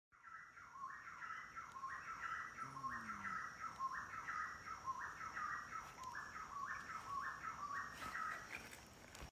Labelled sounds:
Chestnut Wood Quail (Odontophorus hyperythrus)
- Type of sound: song
- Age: adult
- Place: Condoto, Choco, Colombia
- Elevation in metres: 3400
- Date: 2022-05-03 08:30
- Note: Heard a group very close to the road but never could get a visual